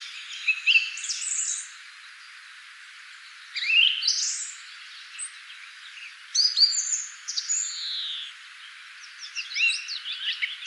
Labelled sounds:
Song Thrush (Turdus philomelos)
- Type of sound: song
- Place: Siebentischwald, Augsburg, Bavarian Swabia, Bavaria, Germany
- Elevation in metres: 500
- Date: 2011-07-06